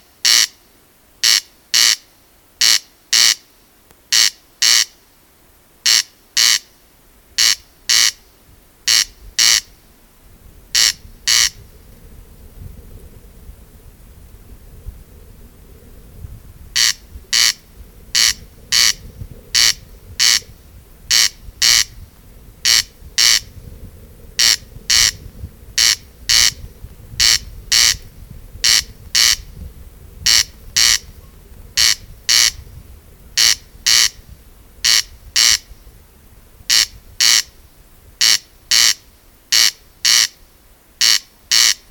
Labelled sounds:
Corn Crake (Crex crex)
- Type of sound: song